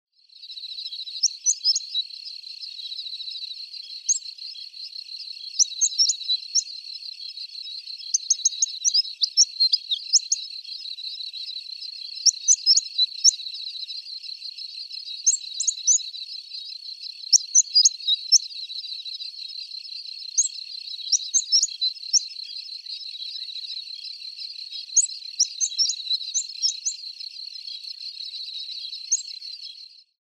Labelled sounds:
Short-winged Cisticola (Cisticola brachypterus)
- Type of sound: song
- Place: Mutinondo Wilderness area, Northern Province, Zambia
- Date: 2017-12-13 05:00